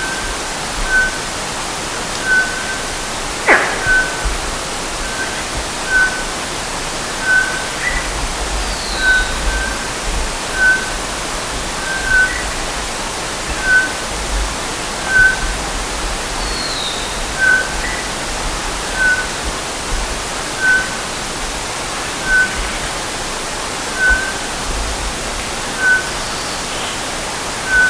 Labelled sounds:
Dark Batis (Batis crypta)
- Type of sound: call